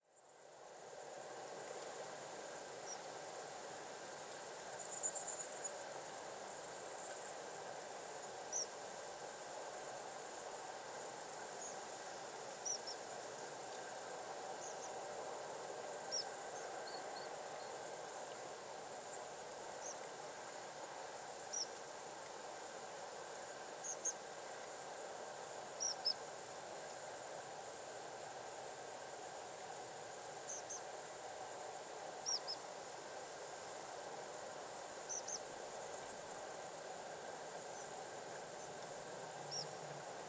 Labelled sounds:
Tree Pipit (Anthus trivialis)
- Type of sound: nocturnal flight call
- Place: Landsort, Nynäshamn Municipality, Stockholms län, Sweden
- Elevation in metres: 10
- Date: 2021-08-13 02:30